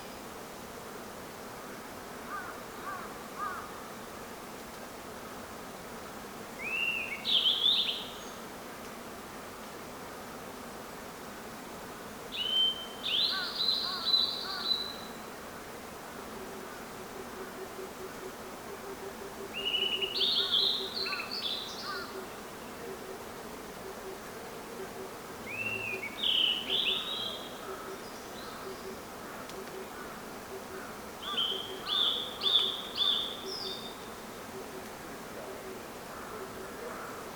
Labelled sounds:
Yellow-rumped Flycatcher (Ficedula zanthopygia)
- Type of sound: song